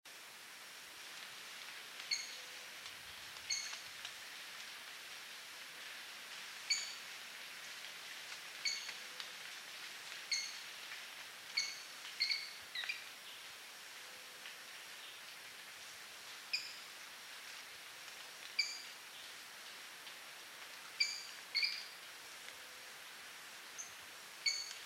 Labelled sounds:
White-bellied Tody-Tyrant (Hemitriccus griseipectus)
- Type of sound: call, song
- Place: Estação Ecológica de Murici, Murici, Alagoas, Brazil
- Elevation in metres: 560
- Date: 2017-11-04 8:00
- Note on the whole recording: DCB 742-14